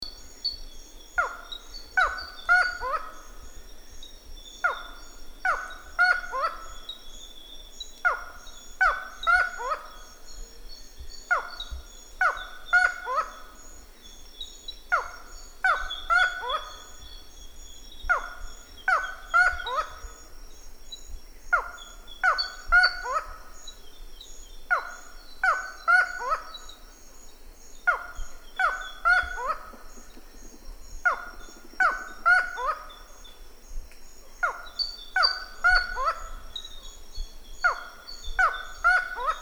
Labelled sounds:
Cryptic Forest Falcon (Micrastur mintoni)
- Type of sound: song
- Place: Porto Velho, Rondônia, Brazil
- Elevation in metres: 110
- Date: 2015-08-13 06:00